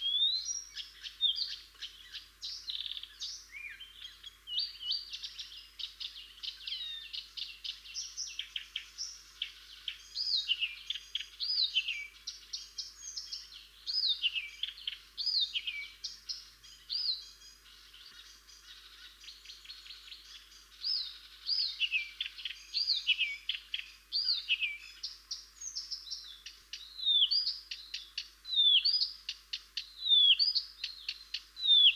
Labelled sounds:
Blyth's Reed Warbler (Acrocephalus dumetorum)
- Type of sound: song